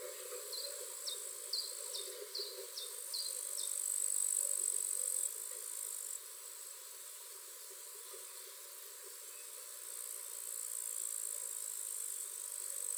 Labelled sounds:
Common Chiffchaff (Phylloscopus collybita)
- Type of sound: song
- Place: Bobingen / Schwettinger -in Bayern, Germany
- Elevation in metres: 516
- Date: 2018-07-18
- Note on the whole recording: at a little heath with trees and bushes ...recorded with a cheap chinese audio-spystick, that was fastened there, at a chain-link fence of a afforest area, ....20 cm above ground .. -sound was trapped- .. for 3 days --Wednesday 18.-Saturday 21.07.2018 -- place: (( KUSApoleWOIDsanktuAT037 )) . -....(( SANKTU-Hege!! )) date/time now: > ... starts at Wednesday 18.07.2018 at 12 pm ...till later evening the analyze of these birds, so isn't shure...cause all NOT SEEN ! --... "in all recordings are quite loud to hear various grasshoppers : ..mainly.: upland green grasshopper [Tettigonia cantans] -- & : meadow grasshopper [Pseudochorthippus parallelus, syn.: Chorthippus parallelus]" ....in this id: at start + 01:20 min. is Tettigonia cantans background noise can be some times: traffic noise & plane & rodent & rattl of the fence . ... all birds of this timer-session ---heath 07.2018--- see here . ... hearing the sound: please use no headspeakers -- strong noise possible!! .... regulate carefully volume . .... ... plus my former recordings at this place - heath -are here